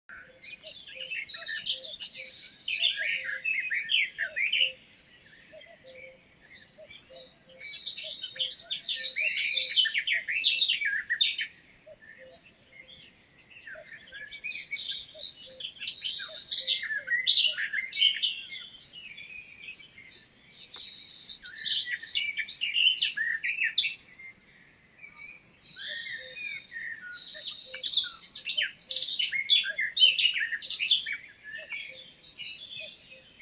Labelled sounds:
Garden Warbler (Sylvia borin)
- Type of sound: song
- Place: Dahme-Spreewald (near Heidesee), Brandenburg, Germany
- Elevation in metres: 40
- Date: 2016-06-15 04:00